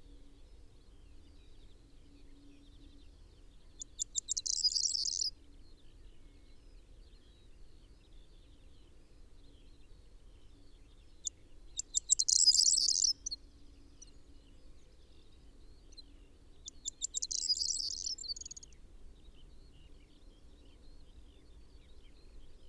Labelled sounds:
Corn Bunting (Emberiza calandra)
- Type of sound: song